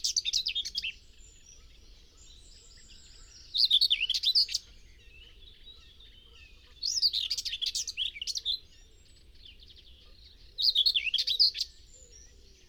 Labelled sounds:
Common Whitethroat (Curruca communis)
- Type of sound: song